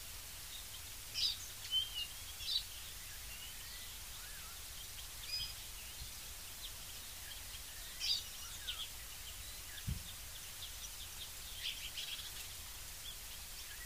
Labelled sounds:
Common Linnet (Linaria cannabina)